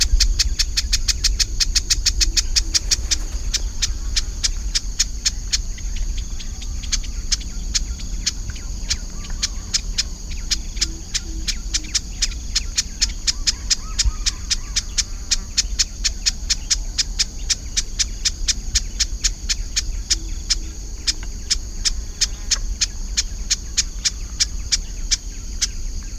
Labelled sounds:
Lanceolated Warbler (Locustella lanceolata)
- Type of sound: call
- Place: Darul Makmur, Nagan Raya, Aceh, Indonesia
- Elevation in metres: 40
- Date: 2013-11-26 06:20